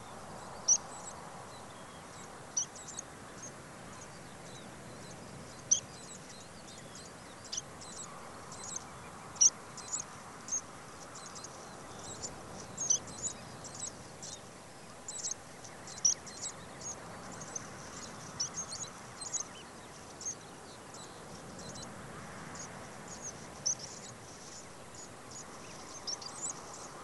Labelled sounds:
Meadow Pipit (Anthus pratensis)
- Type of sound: begging call